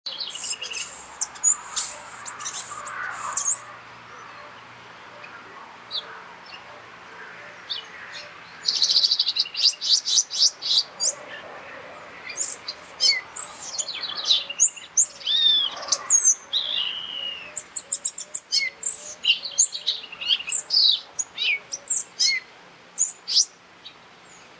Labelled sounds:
Violaceous Euphonia (Euphonia violacea)
- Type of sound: song
- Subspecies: aurantiicollis
- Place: Foz do Iguaçu, Foz do Iguaçu, Paraná, Brazil
- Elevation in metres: 180
- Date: 2017-09-24 07:28